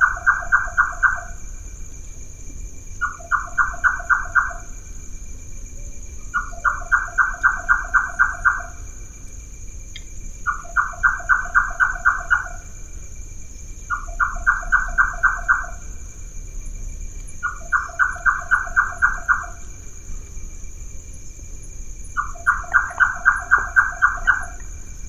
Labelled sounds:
Jungle Nightjar (Caprimulgus indicus)
- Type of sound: call